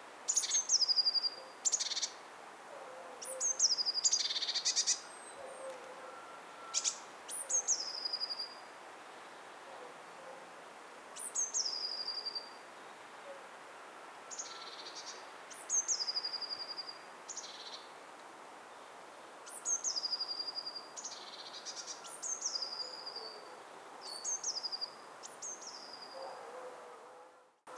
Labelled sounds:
Eurasian Blue Tit (Cyanistes caeruleus)